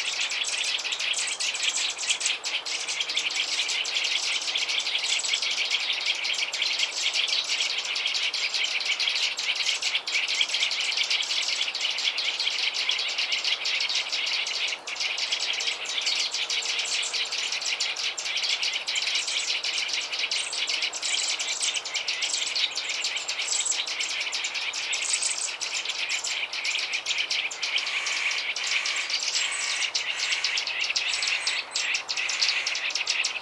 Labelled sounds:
Eurasian Nuthatch (Sitta europaea)